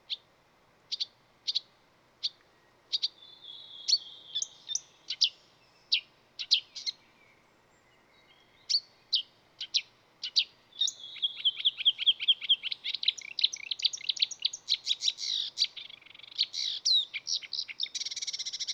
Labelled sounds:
Marsh Warbler (Acrocephalus palustris)
- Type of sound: song